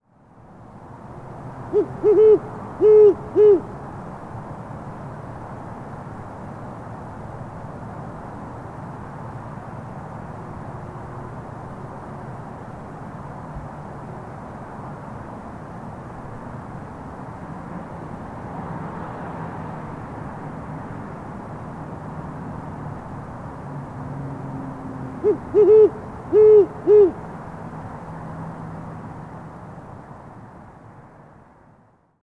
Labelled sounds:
Great Horned Owl (Bubo virginianus)
- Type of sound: song
- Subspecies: pallescens
- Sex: female
- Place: Richland Heights West, Tucson, Arizona, United States
- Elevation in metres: 700
- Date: 2023-02-21 19:15
- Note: Perched on top of a utility pole in semi-natural desert habitat, suburban setting